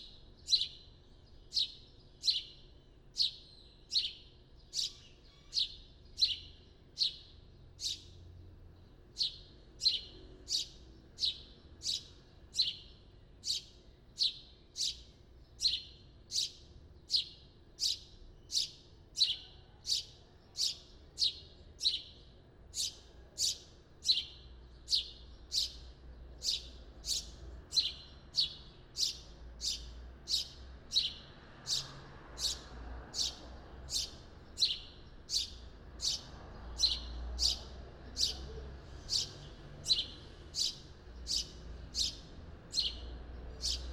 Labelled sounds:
House Sparrow (Passer domesticus)
- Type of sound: song